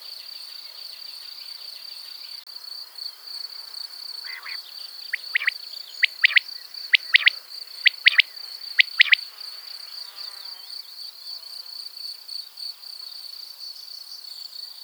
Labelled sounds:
Common Quail (Coturnix coturnix)
- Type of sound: song